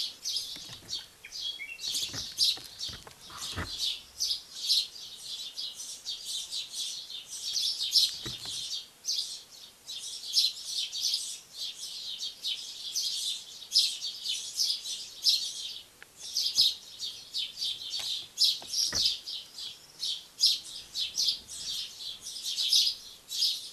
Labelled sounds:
House Sparrow (Passer domesticus)